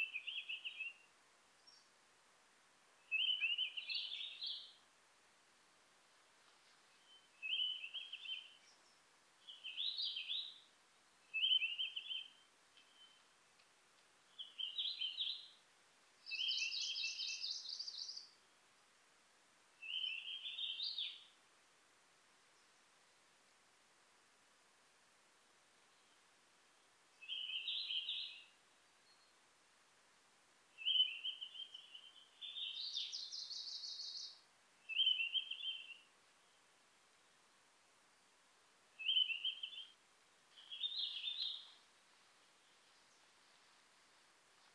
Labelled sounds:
White-browed Bush Robin (Tarsiger indicus)
- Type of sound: song